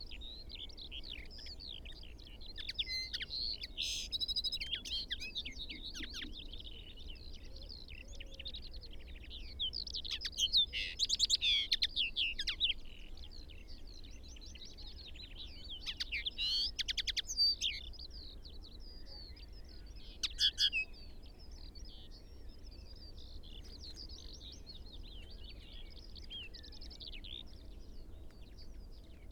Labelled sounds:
Common Linnet (Linaria cannabina)
- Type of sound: song
- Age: juvenile
- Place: Ryedale District (near Helperthorpe), North Yorkshire, England, United Kingdom
- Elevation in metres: 90
- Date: 2016-05-11 08:38